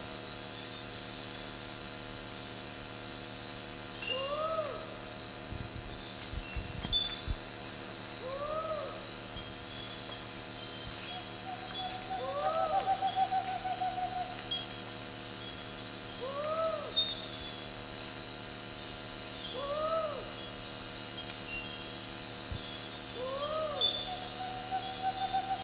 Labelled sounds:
Black-banded Owl (Strix huhula)
- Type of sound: call